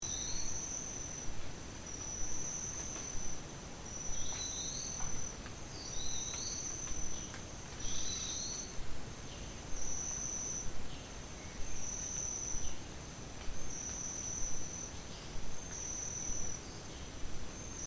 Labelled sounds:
Grey-headed Canary-flycatcher (Culicicapa ceylonensis)
- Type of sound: song
- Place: Protection forest, eight point count on forest interior, Laos university demostration forest, Vientiane Prefecture, Laos
- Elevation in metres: 240
- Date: 2018-03-09 15:30